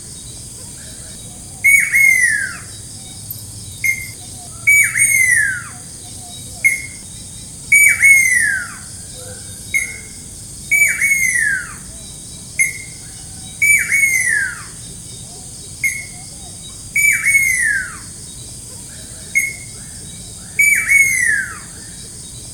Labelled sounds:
Great Eared Nightjar (Lyncornis macrotis)
- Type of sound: call
- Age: adult
- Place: Air Hitam Dalam Mangroves, Penang, Malaysia
- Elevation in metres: 0
- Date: 2022-10-24 06:30